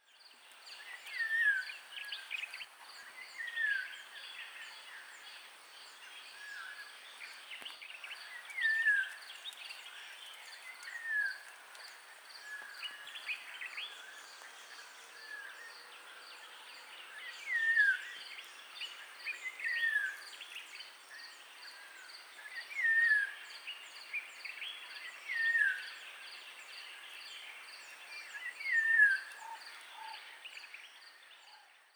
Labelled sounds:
African Golden Oriole (Oriolus auratus)
- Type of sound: song
- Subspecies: auratus
- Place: Djibelor, Ziguinchor, Casamance, Senegal
- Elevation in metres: 30
- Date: 2019-05-20 07:00
- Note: Two birds singing in canopy